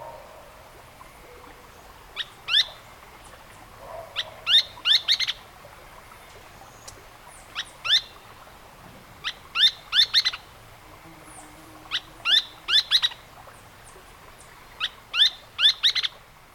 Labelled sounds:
Azara's Spinetail (Synallaxis azarae)